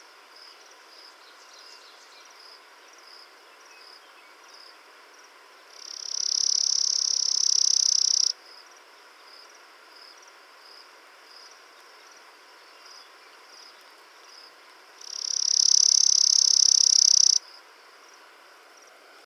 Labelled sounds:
Chipping Sparrow (Spizella passerina)
- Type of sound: call